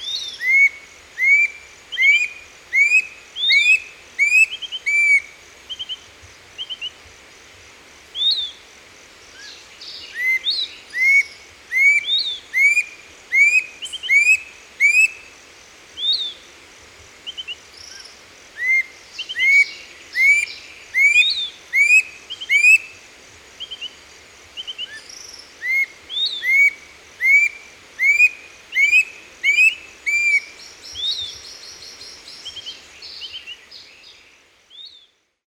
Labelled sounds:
Grey-hooded Attila (Attila rufus)
- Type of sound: song